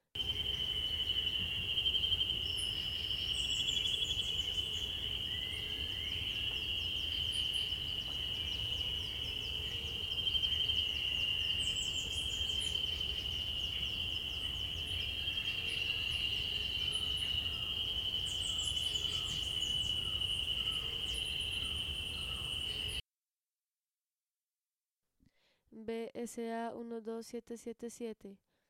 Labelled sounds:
Tyrian Metaltail (Metallura tyrianthina)
- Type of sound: song
- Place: Colombia PNN Sierra Nevada de Santa Marta, Santa Marta, Magdalena, Colombia
- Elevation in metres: 2600
- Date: 2003-05-18